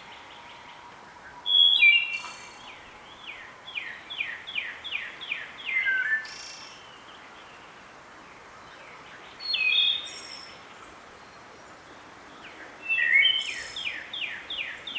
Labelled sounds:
Wood Thrush (Hylocichla mustelina)
- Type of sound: song